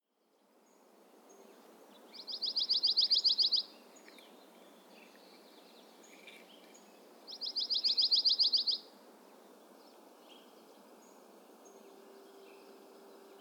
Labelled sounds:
Dark-eyed Junco (Junco hyemalis)
- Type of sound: song
- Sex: male
- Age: adult
- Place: Morro Coast Audubon Society Sweet Springs Nature Preserve (near Baywood-Los Osos), San Luis Obispo County, California, United States
- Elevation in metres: 0
- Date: 2022-04-20 18:48
- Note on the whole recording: Noted 2 different DEJU songs in background. Recorded along trail from the main entrance. (iXY Röde cardioid stereo mic, iphone 5s, Voice Record Pro app)